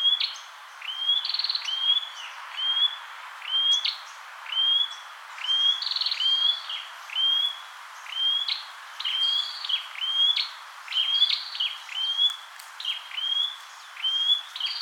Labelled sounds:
Ashy Tailorbird (Orthotomus ruficeps)
- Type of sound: song